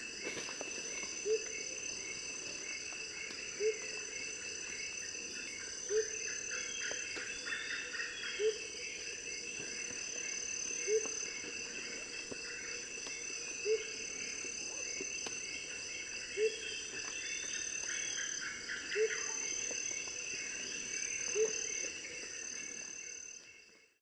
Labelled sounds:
Yellow-billed Barbet (Trachyphonus purpuratus)
- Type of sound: song